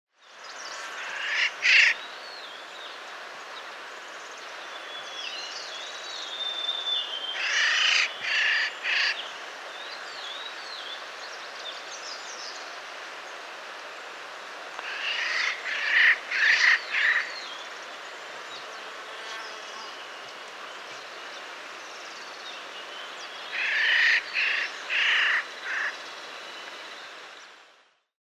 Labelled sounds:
Spotted Nutcracker (Nucifraga caryocatactes)
- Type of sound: call
- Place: Upper Mandala road, Arrunachal Pradesh, India
- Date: 2018-04-05 09:00